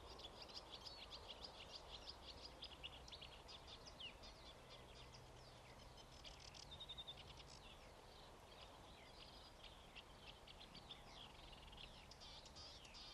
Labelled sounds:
Marsh Warbler (Acrocephalus palustris)
- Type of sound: song